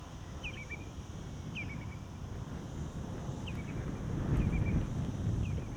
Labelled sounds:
Common Redshank (Tringa totanus)
- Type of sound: alarm call
- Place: Salinas da Ribeira do Almargem, Tavira, Faro, Portugal
- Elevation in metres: 0
- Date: 2020-08-01 10:38